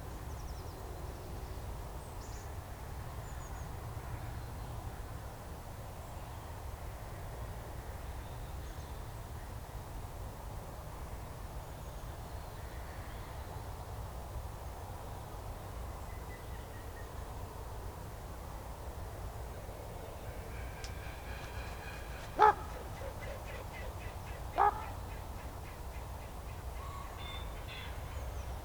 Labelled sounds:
Northern Raven (Corvus corax)
- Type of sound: call